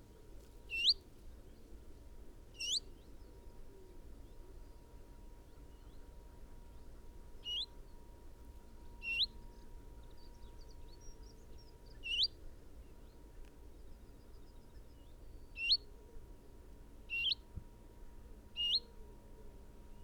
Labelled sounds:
Willow Warbler (Phylloscopus trochilus)
- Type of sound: call